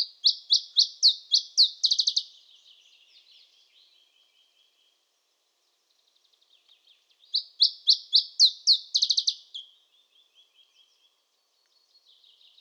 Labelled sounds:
Iberian Chiffchaff (Phylloscopus ibericus)
- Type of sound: song